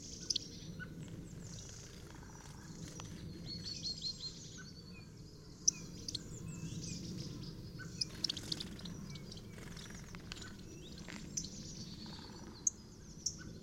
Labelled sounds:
Yellowhammer (Emberiza citrinella)
- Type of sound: call
- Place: Svarte mosse, Karlshamn Municipality, Blekinge län, Sweden
- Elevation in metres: 20
- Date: 2023-03-19 07:40